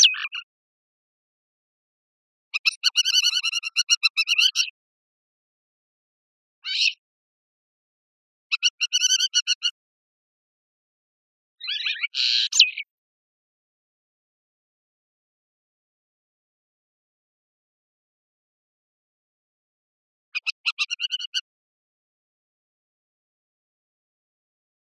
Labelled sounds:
Capped Wheatear (Oenanthe pileata)
- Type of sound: subsong